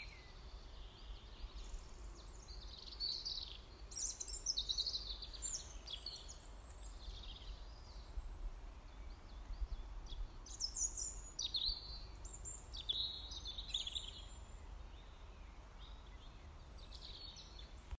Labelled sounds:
European Robin (Erithacus rubecula)
- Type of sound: song